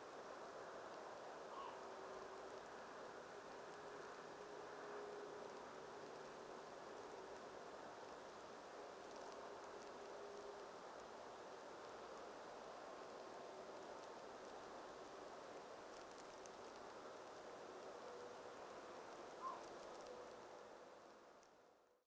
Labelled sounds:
Eurasian Bittern (Botaurus stellaris)
- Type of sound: nocturnal flight call